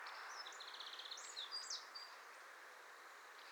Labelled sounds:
Eurasian Wren (Troglodytes troglodytes)
- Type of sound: flight call, short autumn song, song
- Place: Rochefort-en-Yvelines, Yvelines, Île-de-France, France
- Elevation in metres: 110
- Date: 2020-08-08 06:00